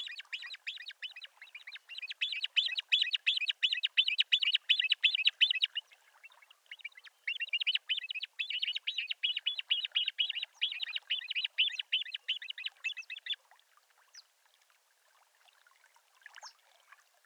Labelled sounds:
Western Grebe (Aechmophorus occidentalis)